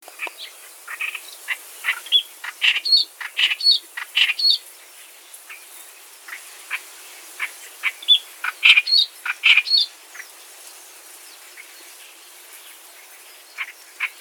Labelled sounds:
Clamorous Reed Warbler (Acrocephalus stentoreus)
- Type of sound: song
- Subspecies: brunnescens
- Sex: male
- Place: Karaulbazar District, Bukhara Province, Uzbekistan
- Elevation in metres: 220
- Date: 2014-05-09 07:30